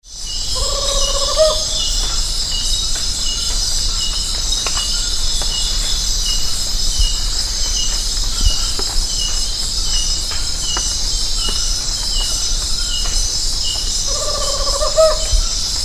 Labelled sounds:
Tropical Screech Owl (Megascops choliba)
- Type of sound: song
- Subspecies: cruciger
- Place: Madre Selva, Loreto, Peru
- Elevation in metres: 100
- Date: 2009-05-02 22:00